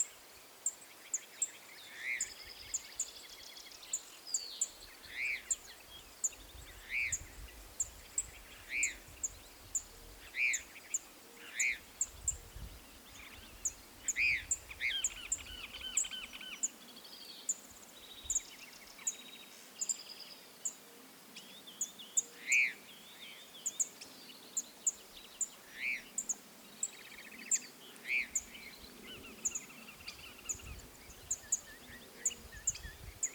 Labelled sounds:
Cassin's Kingbird (Tyrannus vociferans)
- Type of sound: call
- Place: Cone Mtn BBS, Las Animas County, Colorado, United States
- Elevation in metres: 1700
- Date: 2018-06-21 07:02
- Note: Ka-breer, bird was sitting on a fence. The chips in background were Lark Sparrows. Same bird as XC450684